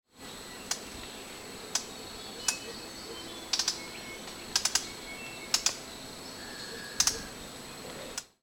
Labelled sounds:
Rufous-and-white Wren (Thryophilus rufalbus)
- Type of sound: call
- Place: Reserva de Vida Silvestre El Armado, Olancho, Honduras
- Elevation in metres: 1900
- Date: 2013-05-10 06:00